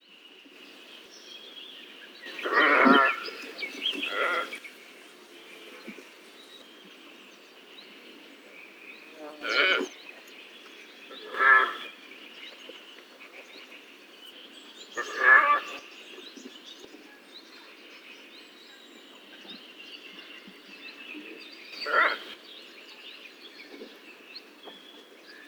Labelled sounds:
Glossy Ibis (Plegadis falcinellus)
- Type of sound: call
- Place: Vulturu, Comuna Maliuc, Județul Tulcea, Romania
- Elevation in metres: 0
- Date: 2014-06-27 14:30